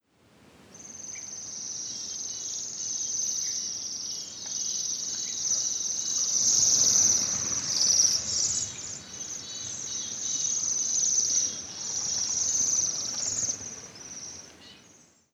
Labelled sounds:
Bohemian Waxwing (Bombycilla garrulus)
- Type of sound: call
- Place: Styggrubba, Vilhelmina Municipality, Västerbottens län, Sweden
- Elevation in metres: 550
- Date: 2022-09-21 14:00